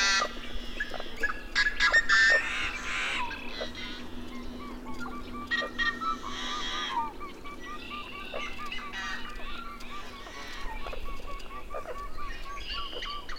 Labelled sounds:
Yellow-headed Blackbird (Xanthocephalus xanthocephalus)